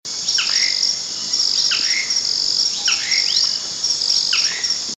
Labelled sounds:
Blue-crowned Manakin (Lepidothrix coronata)
- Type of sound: song
- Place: Explornapo Lodge, Napo River, Loreto, Peru
- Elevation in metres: 120
- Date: 2004-08-10